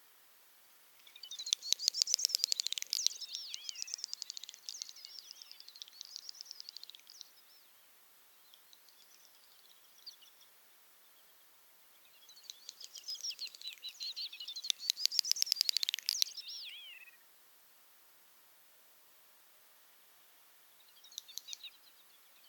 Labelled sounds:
Great Snipe (Gallinago media)
- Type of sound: song